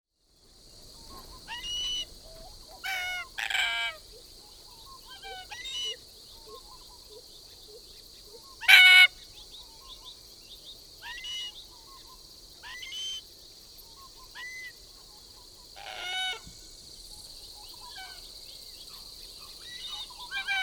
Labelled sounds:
Red-tailed Black Cockatoo (Calyptorhynchus banksii)
- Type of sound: call
- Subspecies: banksii
- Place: Karumba, Carpentaria Shire, Queensland, Australia
- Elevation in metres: 0
- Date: 2022-02-03 07:30